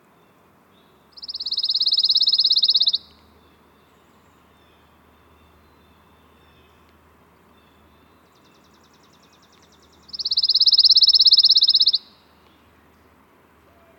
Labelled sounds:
Pine Warbler (Setophaga pinus)
- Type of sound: song
- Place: Lancy Brook Wetlands Brookline / Mason, Hillsborough County, New Hampshire, United States
- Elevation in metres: 110
- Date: 2021-05-02 09:30